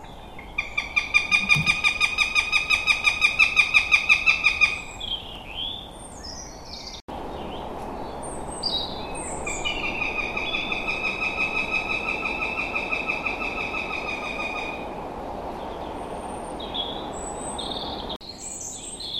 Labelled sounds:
Northern Goshawk (Accipiter gentilis)
- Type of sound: call
- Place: La Flotte, Charente-Maritime, Nouvelle-Aquitaine, France
- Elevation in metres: 20
- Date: 2013-06-21 08:30